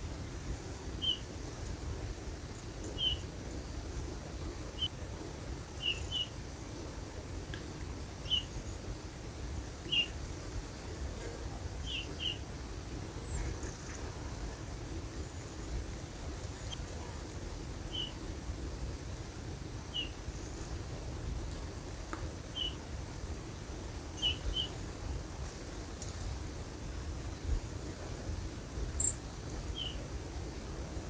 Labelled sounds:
Eurasian Bullfinch (Pyrrhula pyrrhula)
- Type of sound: call